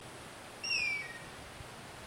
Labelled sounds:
African Grey Hornbill (Lophoceros nasutus)
- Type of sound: call
- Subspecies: nasutus
- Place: Parc National de la Comoé, near Kafolo., Ivory Coast
- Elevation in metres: 220
- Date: 2016-05-01 12:00